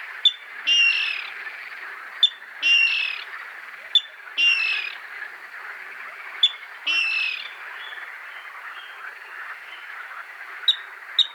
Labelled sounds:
Water Rail (Rallus aquaticus)
- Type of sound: call